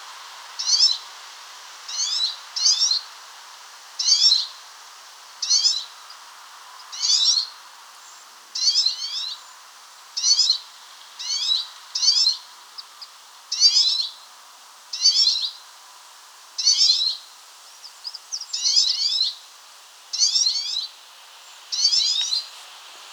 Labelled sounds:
Common Redpoll (Acanthis flammea)